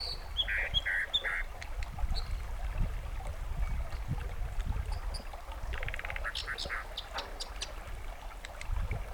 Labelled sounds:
American Dipper (Cinclus mexicanus)
- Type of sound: song
- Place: Ruby River at Lewis Lane Bridge, Madison Co. MT, United States
- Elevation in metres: 1400
- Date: 2016-03-08 16:30